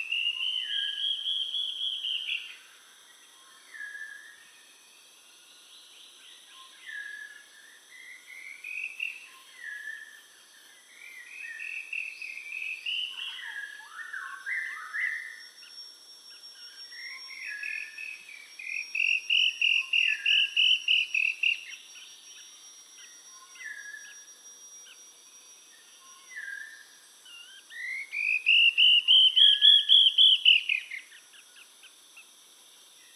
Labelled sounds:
Square-tailed Drongo-Cuckoo (Surniculus lugubris)
- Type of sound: call